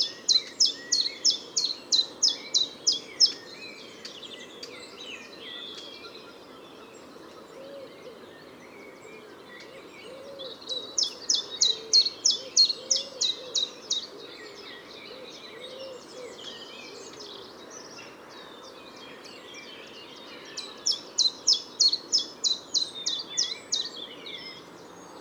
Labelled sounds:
Common Chiffchaff (Phylloscopus collybita)
- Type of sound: song